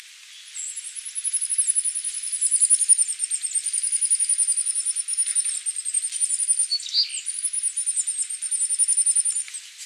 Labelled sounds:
Carolina Chickadee (Poecile carolinensis)
- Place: Hendrix Habitat - Fairview, Williamson County, Tennessee, United States
- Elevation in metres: 260
- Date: 2020-11-28 07:00